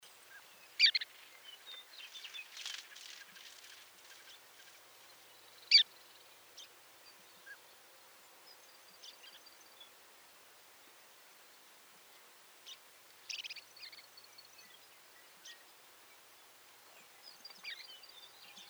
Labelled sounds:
Chestnut-collared Longspur (Calcarius ornatus)
- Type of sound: call
- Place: Bowdoin National Wildlife Refuge, Phillips Co., Montana, United States
- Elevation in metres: 600
- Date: 2014-06-06 08:27